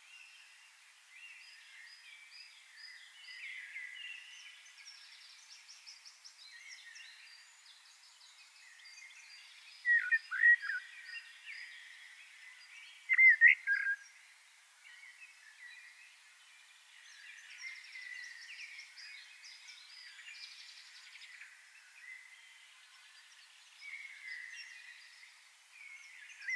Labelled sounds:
Common Blackbird (Turdus merula)